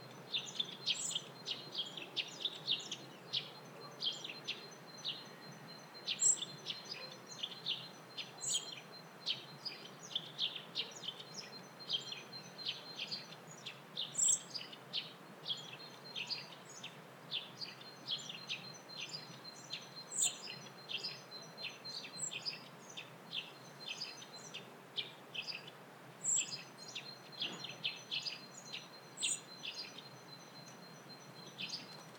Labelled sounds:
Eurasian Tree Sparrow (Passer montanus)
- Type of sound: call